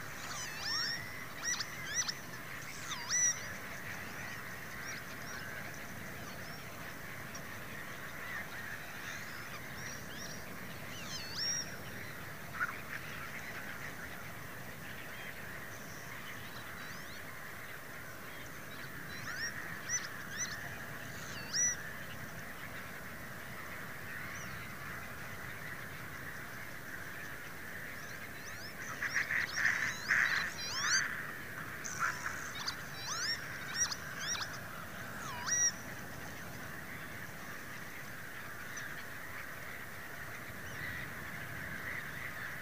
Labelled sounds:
Northern Lapwing (Vanellus vanellus)